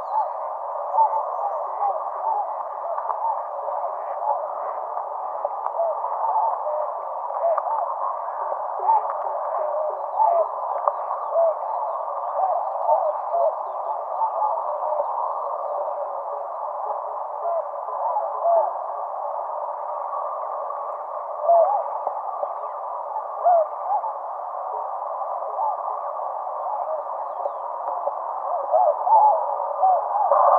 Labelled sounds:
Tundra Swan (Cygnus columbianus)
- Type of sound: flight call